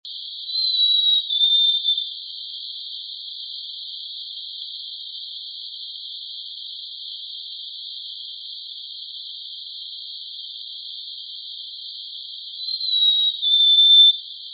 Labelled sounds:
Buff-breasted Mountain Tanager (Dubusia taeniata)
- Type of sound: song
- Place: Nono-Mindo Road, Pichincha, Ecuador
- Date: 1996-07-08